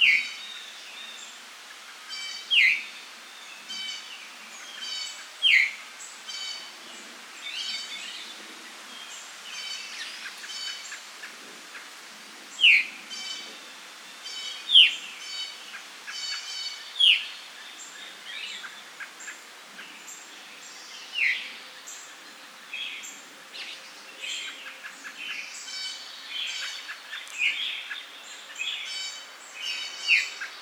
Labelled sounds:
Veery (Catharus fuscescens)